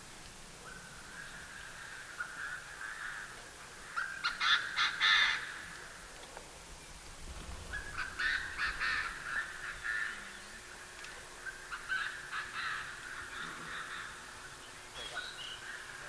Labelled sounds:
Chinese Francolin (Francolinus pintadeanus)
- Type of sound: call